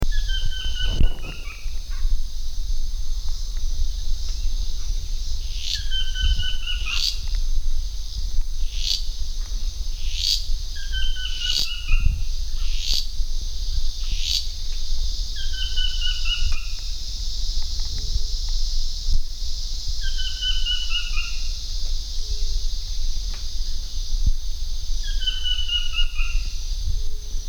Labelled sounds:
Buff-throated Foliage-gleaner (Automolus ochrolaemus)
- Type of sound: call, song
- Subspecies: pallidigularis
- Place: Ayampe, Manabi, Ecuador
- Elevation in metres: 50
- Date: 2003-11-04 16:40